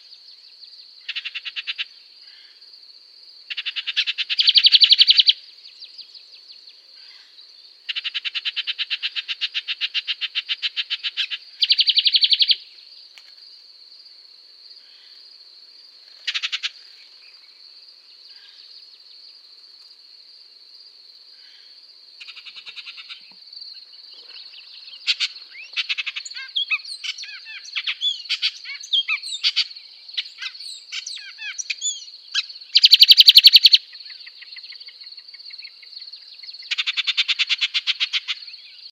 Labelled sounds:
Bullock's Oriole (Icterus bullockii)